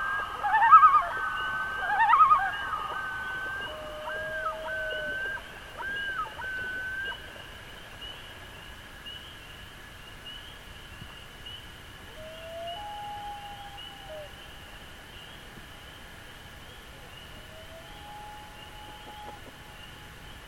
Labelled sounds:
Common Loon (Gavia immer)
- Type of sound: call